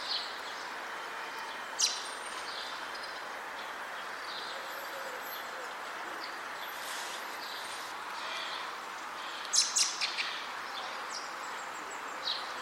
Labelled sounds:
Common Blackbird (Turdus merula)
- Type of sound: alarm call